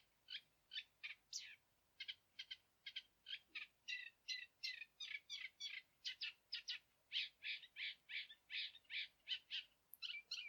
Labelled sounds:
Eurasian Reed Warbler (Acrocephalus scirpaceus)
- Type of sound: song